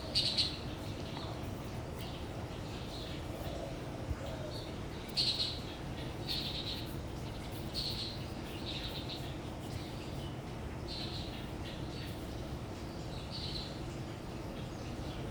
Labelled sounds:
Antillean Nighthawk (Chordeiles gundlachii)
- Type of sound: call